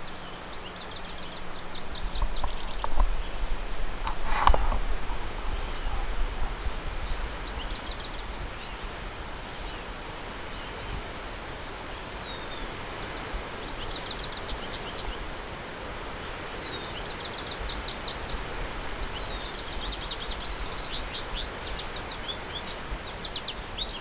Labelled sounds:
American Redstart (Setophaga ruticilla)
- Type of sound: song